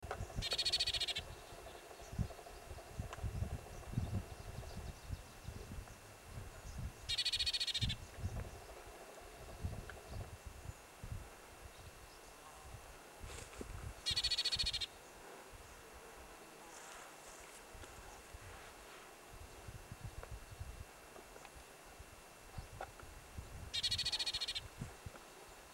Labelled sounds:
Chinese White-browed Rosefinch (Carpodacus dubius)
- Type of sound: call
- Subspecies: dubius
- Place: Qinghai; vicinity of Nanqian Forest, China
- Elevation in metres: 4400
- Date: 2005-08-11 14:00
- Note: Calling from a tree